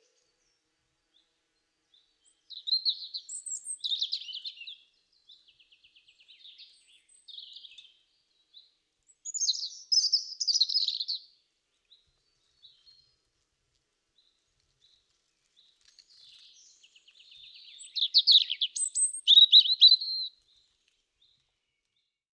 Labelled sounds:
European Robin (Erithacus rubecula)
- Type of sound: song